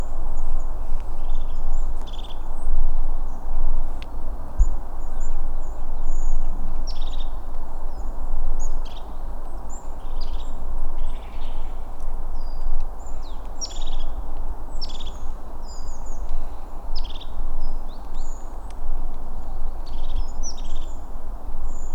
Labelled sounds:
European Crested Tit (Lophophanes cristatus)
- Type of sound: call
- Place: Hulshorst, Nunspeet, Gelderland, Netherlands
- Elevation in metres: 20
- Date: 2020-12-13 11:31